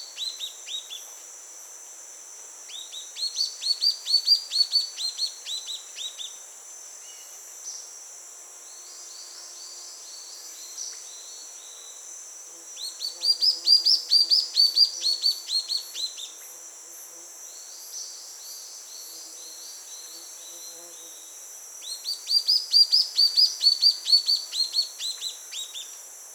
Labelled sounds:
Spot-backed Antbird (Hylophylax naevius)
- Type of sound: song